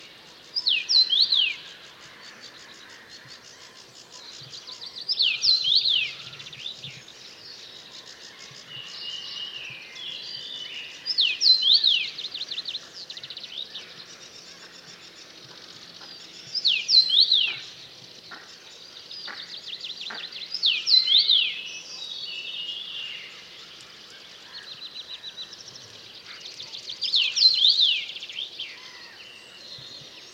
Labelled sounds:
Common Rosefinch (Carpodacus erythrinus)
- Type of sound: song
- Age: adult
- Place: Hörningsholm, Sundsvall, Västernorrlands län, Sweden
- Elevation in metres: 0
- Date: 2021-06-19 07:00
- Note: slight high-pass filter